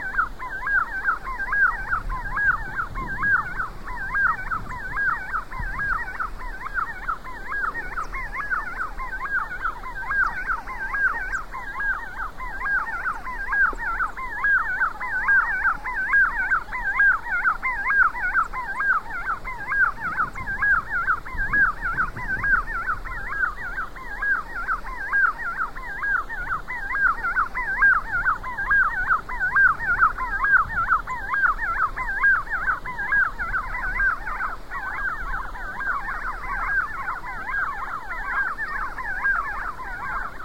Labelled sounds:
Puna Tinamou (Tinamotis pentlandii)
- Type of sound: Song